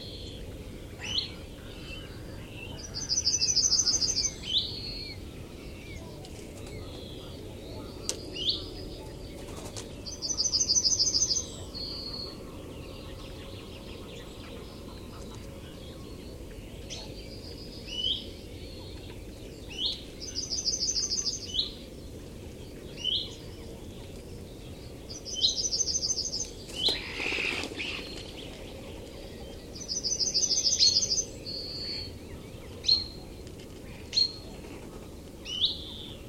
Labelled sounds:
Common Chiffchaff (Phylloscopus collybita)
- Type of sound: call
- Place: Häcklebergsviken, Trögden, Uppsala län, Sweden
- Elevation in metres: 0
- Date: 2018-04-11 09:10
- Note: Most of the Phylloscopus calls sounds like Phylloscopus collybita, but some get closer to Phylloscopus trochilus. Are the calls all from Phylloscopus collybita?